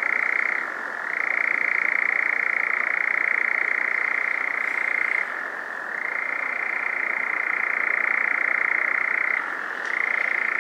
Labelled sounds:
European Nightjar (Caprimulgus europaeus)
- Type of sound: song